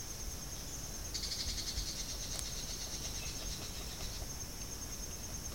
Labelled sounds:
Brown Shrike (Lanius cristatus)
- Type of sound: call
- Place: SAFE project, Sabah, Borneo, Malaysia
- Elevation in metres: 400
- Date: 2019-11-08 07:10
- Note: ID certainty 90%. Recorded along on old logging road, very open area with a lot of Macaranga trees around